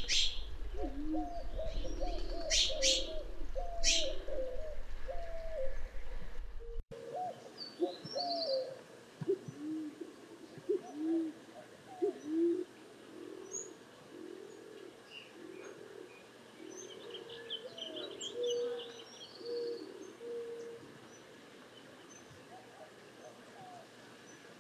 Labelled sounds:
Band-tailed Pigeon (Patagioenas fasciata)